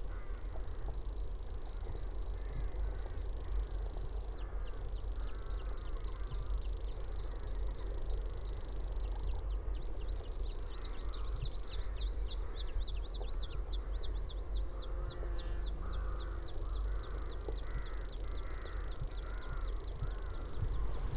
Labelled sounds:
Common Grasshopper Warbler (Locustella naevia)
- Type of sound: song